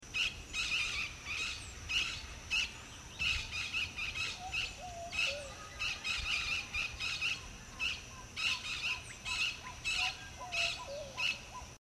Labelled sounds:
Dusky Parrot (Pionus fuscus)
- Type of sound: flight call
- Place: Manaus. INPA tower on ZF-2, Brazil
- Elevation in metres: 140
- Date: 2005-09-30 8:00